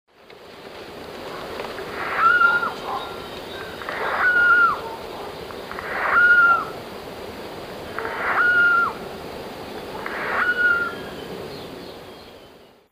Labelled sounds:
Turquoise Jay (Cyanolyca turcosa)
- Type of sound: call
- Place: Pichincha: 1-4 km SSW of Tandayapa, Ecuador
- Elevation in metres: 1900